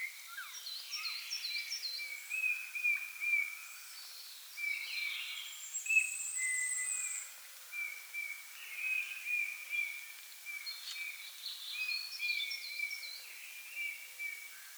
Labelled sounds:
Eurasian Bullfinch (Pyrrhula pyrrhula)